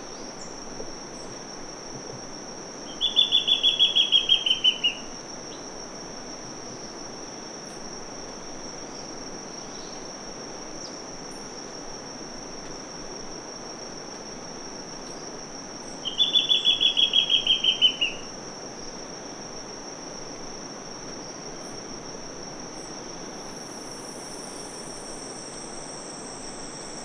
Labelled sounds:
Western Fire-eye (Pyriglena maura)
- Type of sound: song